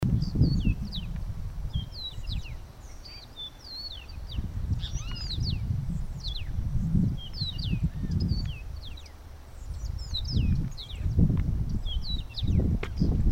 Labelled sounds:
Eastern Meadowlark (Sturnella magna)
- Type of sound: song
- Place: Carretera hacia Aldea Villa Real, Francisco Morazán, Honduras
- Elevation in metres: 1100
- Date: 2015-12-06 09:00